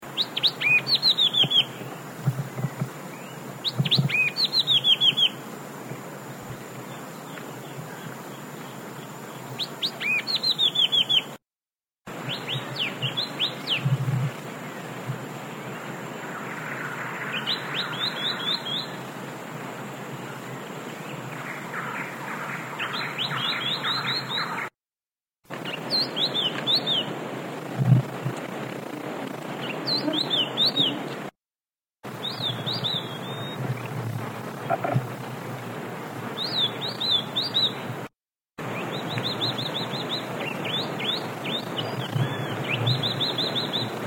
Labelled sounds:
Masked Gnatcatcher (Polioptila dumicola)
- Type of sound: song, song. several types
- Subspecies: berlepschi
- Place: Bolivia General location in Beni department, Beni, Bolivia
- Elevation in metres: 125
- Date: 1998-06-28 14:09